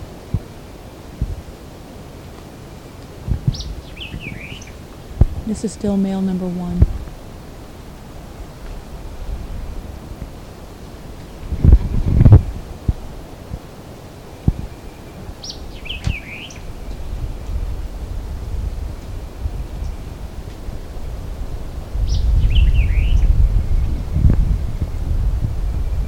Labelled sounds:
White-eyed Vireo (Vireo griseus)
- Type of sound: song